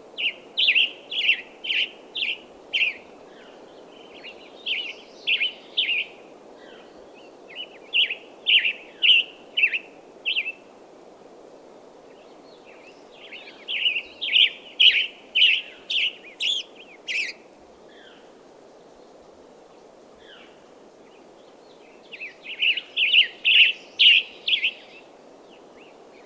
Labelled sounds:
Western Tanager (Piranga ludoviciana)
- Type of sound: song